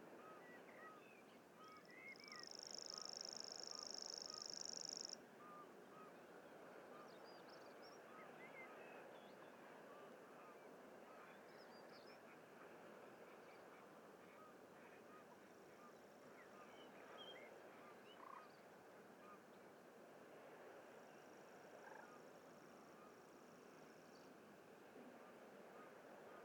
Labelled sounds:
Common Grasshopper Warbler (Locustella naevia)
- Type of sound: song